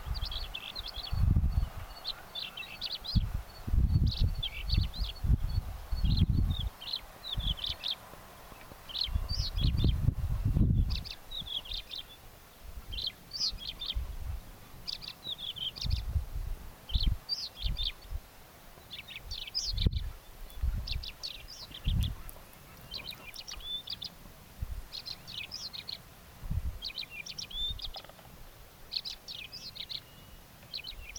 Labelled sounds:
Melodious Lark (Mirafra cheniana)
- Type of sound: call